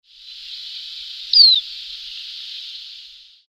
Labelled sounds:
Marsh Seedeater (Sporophila palustris)
- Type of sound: song
- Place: Puerto Boca, Gualeguaychu, Entre Rios, Argentina
- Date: 2001-12-23